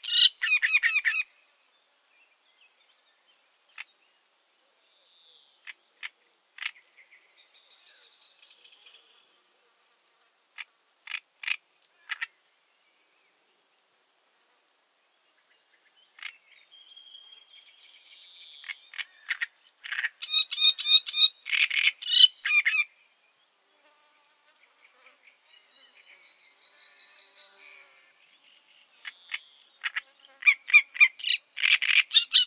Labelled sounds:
Great Reed Warbler (Acrocephalus arundinaceus)
- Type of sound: song